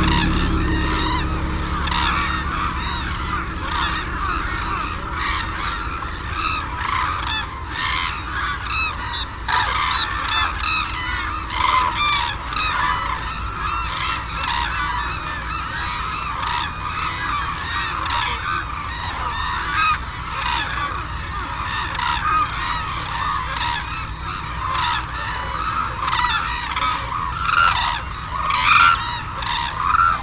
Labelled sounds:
Hooded Crane (Grus monacha)